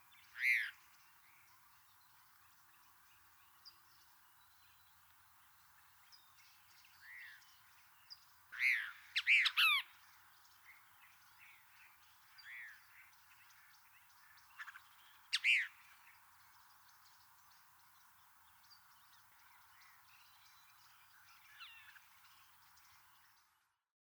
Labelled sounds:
Cassin's Kingbird (Tyrannus vociferans)
- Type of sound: call